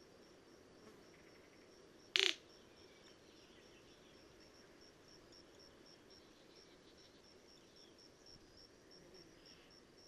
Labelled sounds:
Greater Roadrunner (Geococcyx californianus)
- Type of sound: bill rattle